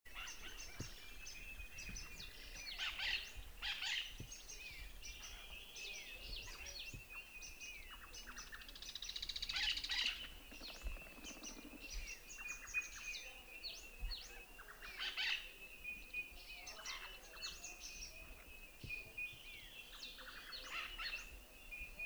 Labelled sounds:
Scarlet-fronted Parakeet (Psittacara wagleri)
- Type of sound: song
- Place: above RNA El Dorado, Sierra de Santa Marta, Magdalena, Colombia
- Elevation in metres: 2600
- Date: 2017-01-25 06:30